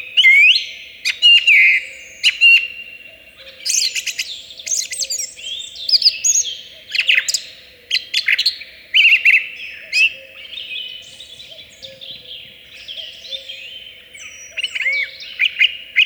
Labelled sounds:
Song Thrush (Turdus philomelos)
- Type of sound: song